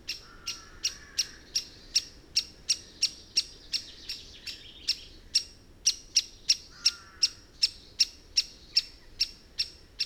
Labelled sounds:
Great Spotted Woodpecker (Dendrocopos major)
- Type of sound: alarm call